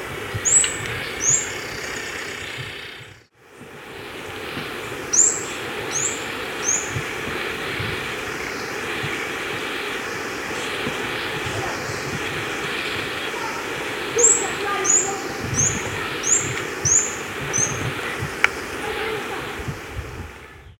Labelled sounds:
Lafresnaye's Piculet (Picumnus lafresnayi)
- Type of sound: call